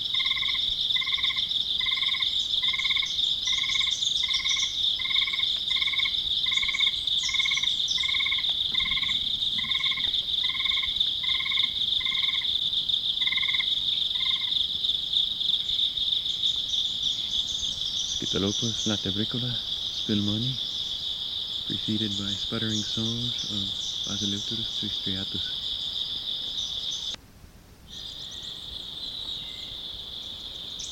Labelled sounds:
Tatama Tapaculo (Scytalopus alvarezlopezi)
- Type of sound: song